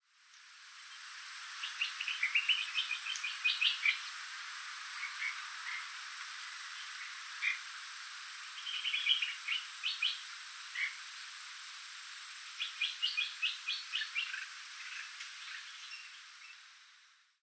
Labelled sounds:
Olive-winged Bulbul (Pycnonotus plumosus)
- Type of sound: begging call, call
- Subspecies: hutzi
- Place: Tun Fuad Stephens Park, Sabah, Malaysia
- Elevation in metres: 20
- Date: 2023-10-29 12:00